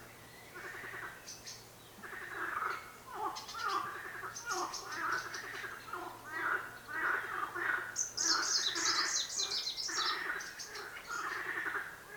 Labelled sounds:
Greenish Warbler (Phylloscopus trochiloides)
- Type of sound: song